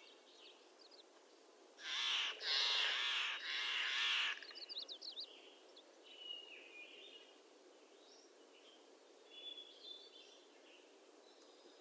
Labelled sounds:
Steller's Jay (Cyanocitta stelleri)
- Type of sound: call